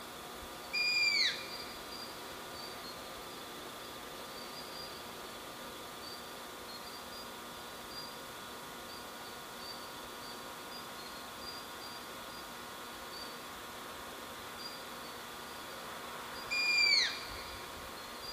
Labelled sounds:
Striped Owl (Pseudoscops clamator)
- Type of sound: CALL
- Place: Brazil Brusque, Bairro Santa Rita Santa Catarina, Brazil
- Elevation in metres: 20
- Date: 2011-09-04 01:00